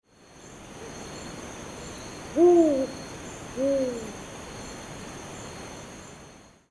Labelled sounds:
Spotted Eagle-Owl (Bubo africanus)
- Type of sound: song
- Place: Blue Maria, Gorongosa, Sofala, Mozambique
- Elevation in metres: 80
- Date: 2015-12-10 23:00